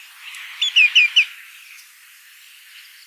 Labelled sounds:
Common Greenshank (Tringa nebularia)
- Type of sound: flight call
- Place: Hyères, Var, Provence-Alpes-Côte d'Azur, France
- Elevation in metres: 0
- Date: 2017-03-17 06:30